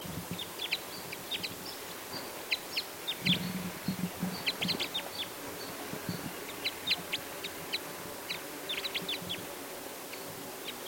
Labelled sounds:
Red Crossbill (Loxia curvirostra)
- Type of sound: flight call
- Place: Road 42D, Chiricahua Mountains, Arizona, United States
- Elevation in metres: 2400
- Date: 2011-11-09 9:57